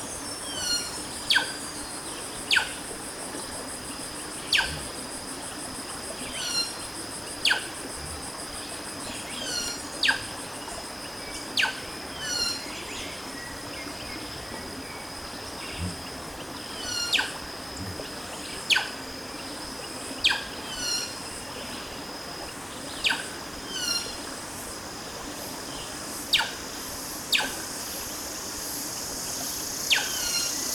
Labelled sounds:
Plush-crested Jay (Cyanocorax chrysops)